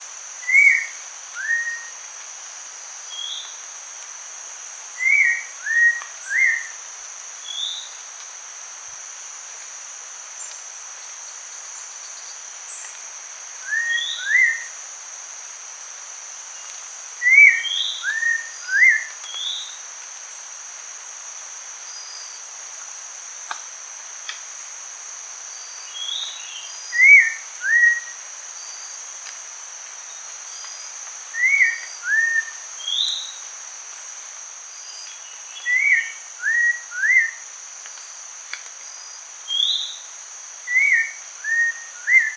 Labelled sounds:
Abbott's Babbler (Malacocincla abbotti)
- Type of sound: song
- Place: Lochut, Waeng District, Narathiwat, Thailand
- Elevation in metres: 110
- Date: 2022-06-23 08:30